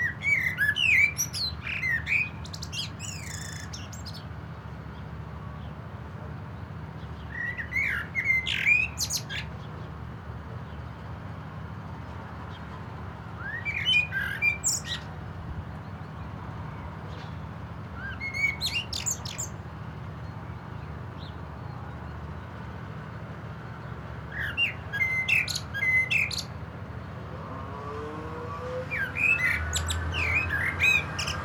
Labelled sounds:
Common Blackbird (Turdus merula)
- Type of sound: song